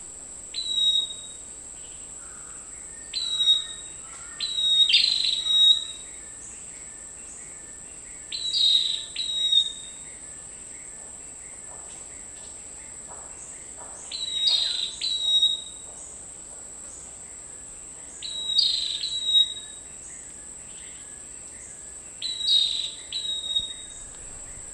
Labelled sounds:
Ashy Tailorbird (Orthotomus ruficeps)
- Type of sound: call
- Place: Lower Kinabatangan River, Sabah, Borneo, Malaysia
- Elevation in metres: 10
- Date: 2015-08-14 15:00